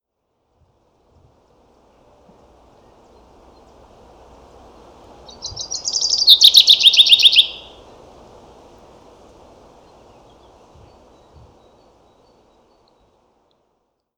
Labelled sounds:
Common Chaffinch (Fringilla coelebs)
- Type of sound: song
- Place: Corigliano Calabro, Province of Cosenza, Calabria, Italy
- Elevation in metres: 10
- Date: 2022-04-10 11:23